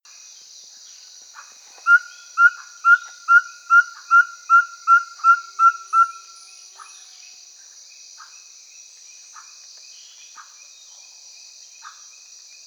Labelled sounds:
Rusty-belted Tapaculo (Liosceles thoracicus)
- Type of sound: song
- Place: Reserva Natural Palmarí, Rio Javarí, AM, Brazil
- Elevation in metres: 80
- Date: 2018-08-23 07:00